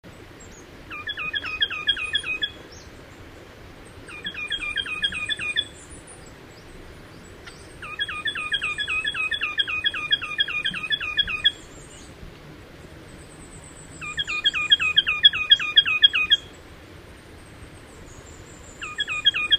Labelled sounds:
Krüper's Nuthatch (Sitta krueperi)
- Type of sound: call, song
- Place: Uludag, Turkey
- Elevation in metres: 1900
- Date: 2008-09-30 13:50
- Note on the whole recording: song and calls of two birds (pair?) in answer to a playback